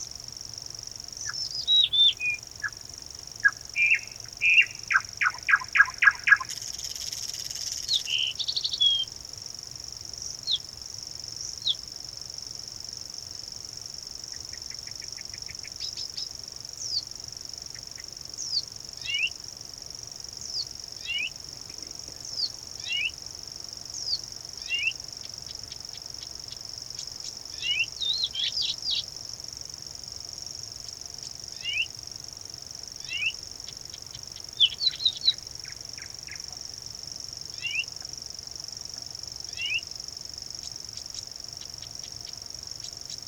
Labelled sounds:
Thrush Nightingale (Luscinia luscinia)
- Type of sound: song